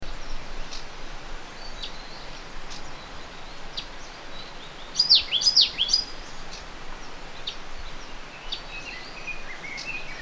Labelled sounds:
Martens's Warbler (Phylloscopus omeiensis)
- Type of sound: call, song
- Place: Tang Jia He Nature Reserve, Sichuan c1900m, China
- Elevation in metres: 2250
- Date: 2012-06-19 10:00